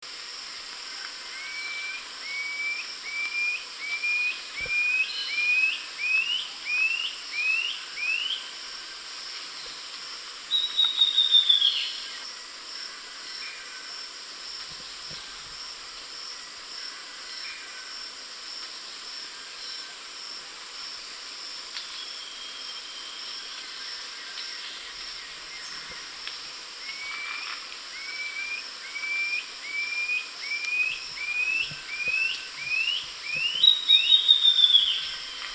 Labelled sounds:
Grey Antwren (Myrmotherula menetriesii)
- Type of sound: song
- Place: Purus River, Boca do Acre, State of Amazonas, Brazil
- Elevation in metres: 150
- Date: 2017-06-27 06:30